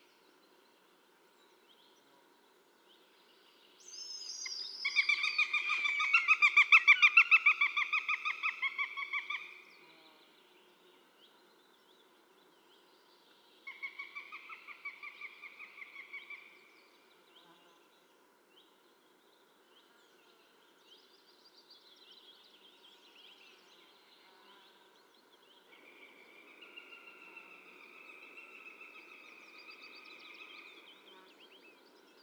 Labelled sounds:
Northern Goshawk (Accipiter gentilis)